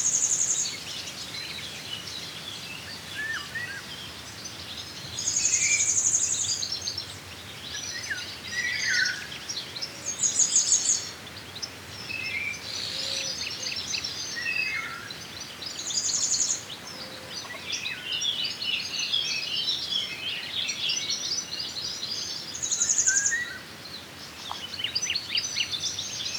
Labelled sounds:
Grey Wagtail (Motacilla cinerea)
- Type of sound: song